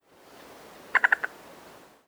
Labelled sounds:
Common Moorhen (Gallinula chloropus)
- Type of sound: call
- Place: Aardlapalu, Kastre Rural Municipality, Tartu maakond, Estonia
- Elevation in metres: 30
- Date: 2022-08-08 06:30